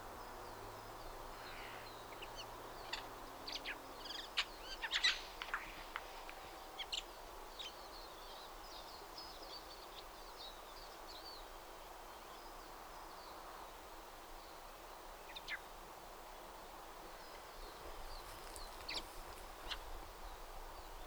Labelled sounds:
Eurasian Jay (Garrulus glandarius)